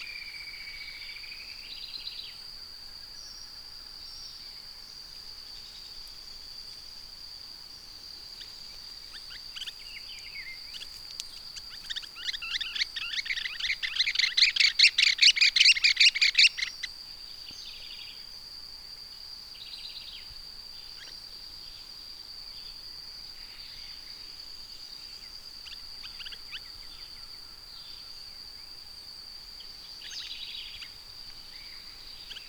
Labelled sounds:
Yellow Tyrannulet (Capsiempis flaveola)